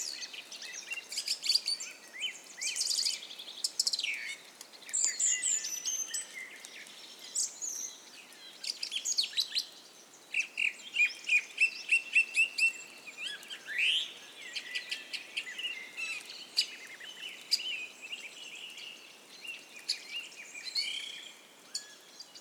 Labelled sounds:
Song Thrush (Turdus philomelos)
- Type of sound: song